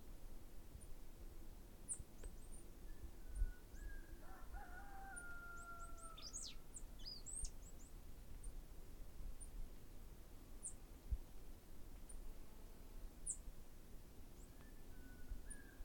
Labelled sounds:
Grey-browed Brushfinch (Arremon assimilis)